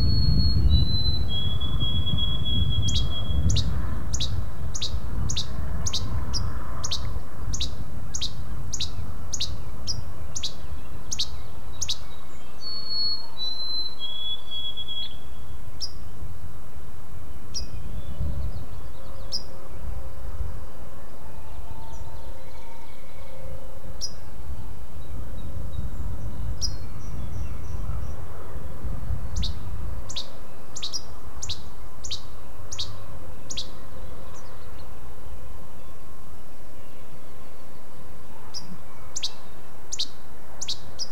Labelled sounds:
Least Flycatcher (Empidonax minimus)